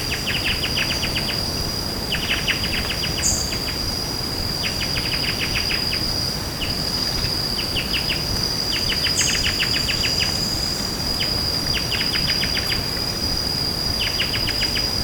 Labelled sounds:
Rufous-margined Antwren (Herpsilochmus rufimarginatus)